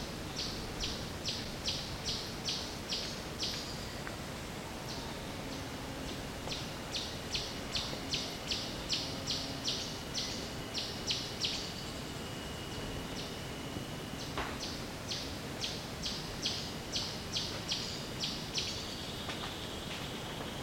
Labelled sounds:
Sparkling Violetear (Colibri coruscans)
- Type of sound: call